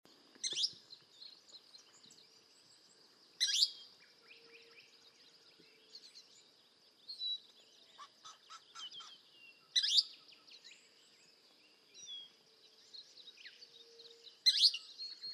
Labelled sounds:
Thick-billed Kingbird (Tyrannus crassirostris)
- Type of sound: call
- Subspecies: pompalis
- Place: Road to Santa Rosa at km 243 on Hwy 16, Sonora, Mexico
- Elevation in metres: 800
- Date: 2018-07-29 07:45
- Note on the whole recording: calling perched, then chasing off something like a woodpecker at 1:04; interval shortened at 1:20, then more adult calls eventually with calls of two large, soon-to-fledge young, after around 2:00